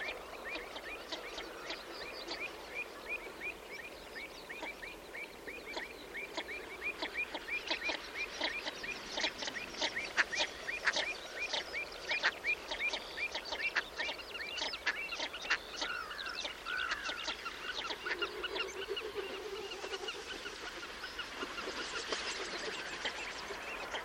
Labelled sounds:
Northern Shoveler (Spatula clypeata)
- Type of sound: song